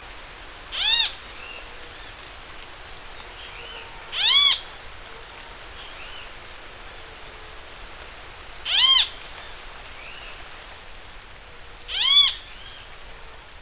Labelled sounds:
Great Kiskadee (Pitangus sulphuratus)
- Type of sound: call
- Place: San Blas area, Nayarit 0 -, Mexico
- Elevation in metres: 50
- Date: 2002-03-30 17:00